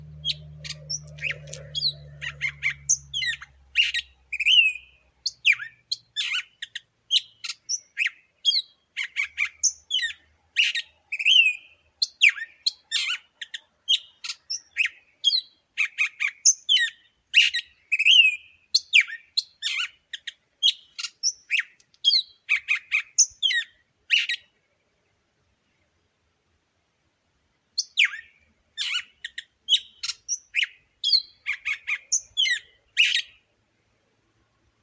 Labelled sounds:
Ocellated Thrasher (Toxostoma ocellatum)
- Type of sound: song
- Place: Camino a Los Humeros, Mexico
- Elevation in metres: 2800
- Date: 2021-05-09 06:30